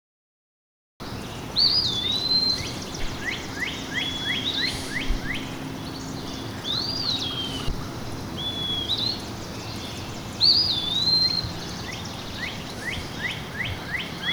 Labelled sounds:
Eastern Wood Pewee (Contopus virens)
- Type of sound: song
- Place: Busti (near Jamestown), Chautauqua County, New York, United States
- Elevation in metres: 460
- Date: 2023-07-05 05:30